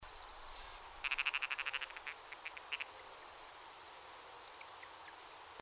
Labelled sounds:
American Woodcock (Scolopax minor)
- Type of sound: call
- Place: Huntingdon Valley, PA, United States
- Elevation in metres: 50
- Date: 2013-03-16 06:21